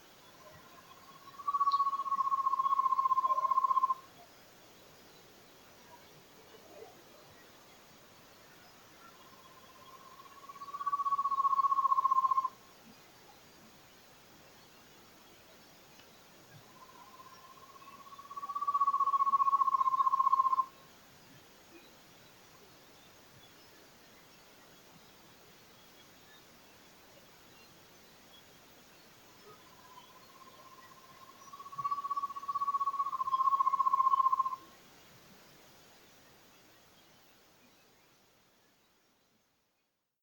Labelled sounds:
Buff-fronted Owl (Aegolius harrisii)
- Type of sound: song